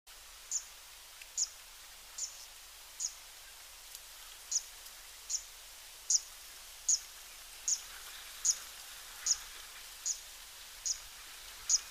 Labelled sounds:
Zitting Cisticola (Cisticola juncidis)
- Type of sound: song
- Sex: male
- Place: bollullos par del condado, huelva, andalucía, Spain
- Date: 2016-06-25